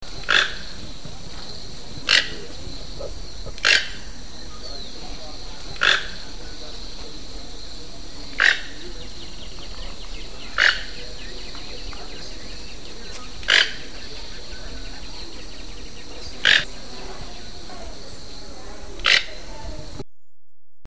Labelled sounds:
Toco Toucan (Ramphastos toco)
- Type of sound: call
- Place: Pantanal do Miranda - MS, Brazil
- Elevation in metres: 100
- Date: 2010-05-20 18:23